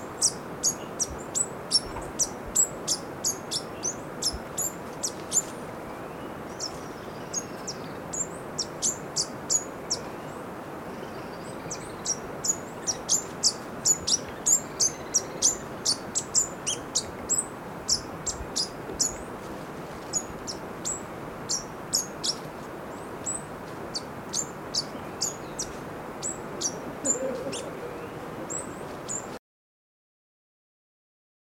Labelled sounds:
Plushcap (Catamblyrhynchus diadema)
- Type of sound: song